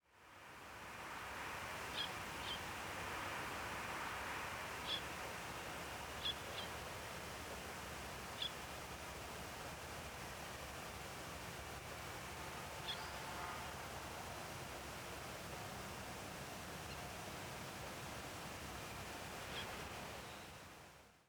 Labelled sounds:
Little Tern (Sternula albifrons)
- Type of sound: nocturnal flight call
- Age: adult
- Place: Baix Ebre (near L'Ametlla de Mar), Tarragona, Catalunya, Spain
- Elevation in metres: 20
- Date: 2023-05-09 05:30